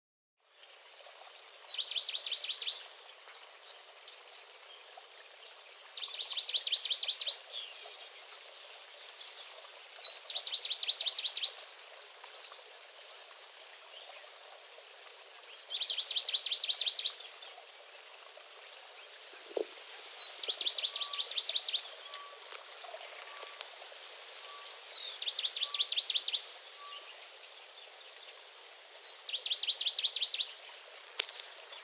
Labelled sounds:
Cinnamon Bracken Warbler (Bradypterus cinnamomeus)
- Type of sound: song
- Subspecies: cinnamomeus
- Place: Kapenguria Road, Lower Kabete, Nairobi, Kenya
- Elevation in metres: 1800
- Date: 2020-03-12 12:00